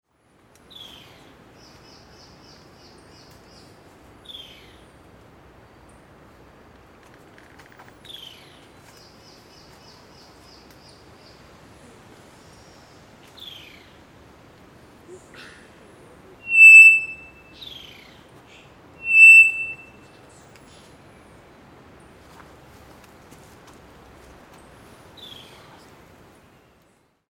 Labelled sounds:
Three-wattled Bellbird (Procnias tricarunculatus)
- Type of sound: song
- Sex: male
- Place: Monteverde, Provincia de Puntarenas, Costa Rica
- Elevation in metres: 1400
- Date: 2021-07-17 08:30